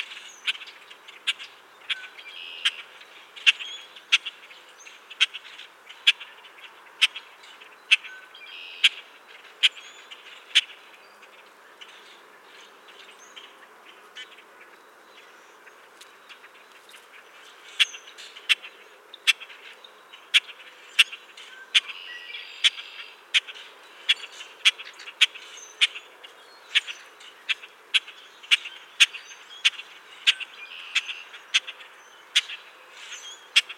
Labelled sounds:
Common Grackle (Quiscalus quiscula)
- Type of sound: call